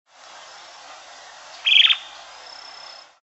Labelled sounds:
Narrow-billed Woodcreeper (Lepidocolaptes angustirostris)
- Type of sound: call
- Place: Laguna Ibera, Corrientes, Argentina
- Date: 1999-09-23